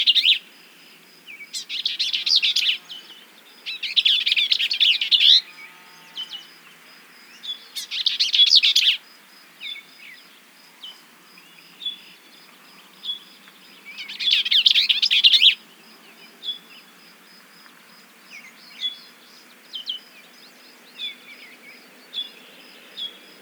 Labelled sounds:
Bell's Vireo (Vireo bellii)
- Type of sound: song